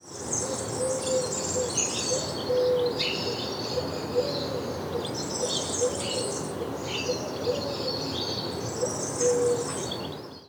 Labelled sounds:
Eurasian Collared Dove (Streptopelia decaocto)
- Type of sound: song
- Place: Urbanização Mato Santo Espírito, Tavira, Faro, Portugal
- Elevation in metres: 30
- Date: 2021-02-16 08:05